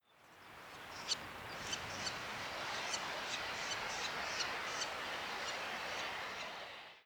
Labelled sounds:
Red-backed Shrike (Lanius collurio)
- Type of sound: flight call
- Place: Ferrol (near Valdoviño), A Coruña, Galicia, Spain
- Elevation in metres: 20
- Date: 2017-07-06 12:00